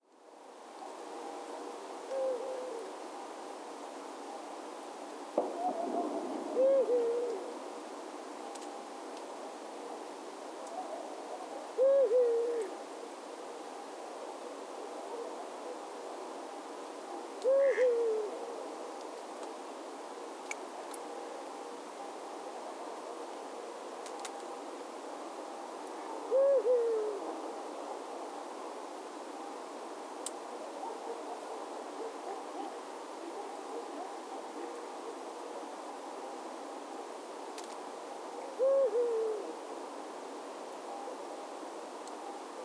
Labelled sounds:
Eurasian Eagle-Owl (Bubo bubo)
- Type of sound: song
- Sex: female
- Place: Dolina Górnej Wisły, Poland
- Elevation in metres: 270
- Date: 2020-11-28 20:00